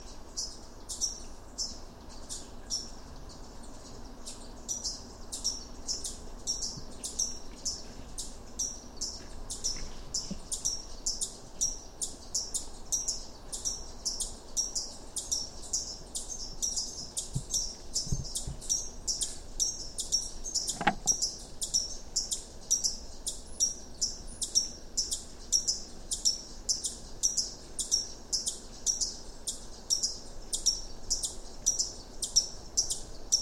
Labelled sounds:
Mexican Violetear (Colibri thalassinus)
- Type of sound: song
- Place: Volcan Nieve, Jalisco, Mexico
- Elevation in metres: 3000
- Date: 2017-01-08 08:30